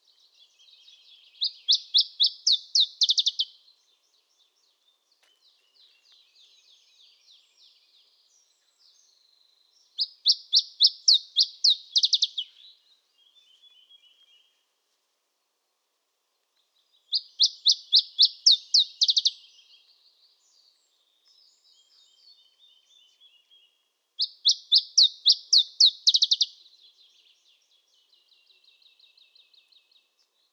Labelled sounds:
Iberian Chiffchaff (Phylloscopus ibericus)
- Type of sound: song